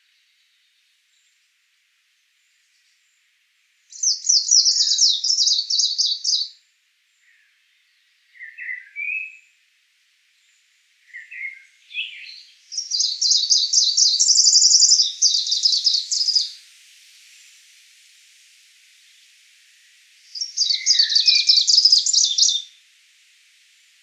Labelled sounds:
Greenish Warbler (Phylloscopus trochiloides)
- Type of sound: song